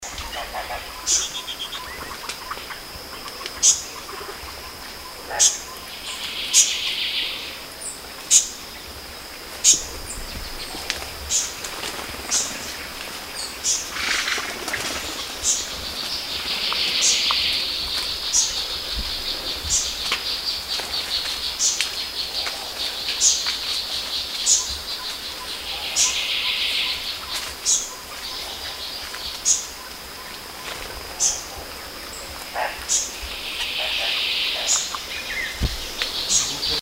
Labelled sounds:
Black-billed Weaver (Ploceus melanogaster)
- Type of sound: call
- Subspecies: melanogaster
- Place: Mount Cameroon, Cameroon
- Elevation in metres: 1600
- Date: 2012-03-27
- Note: At least two birds seen here foraging in low understory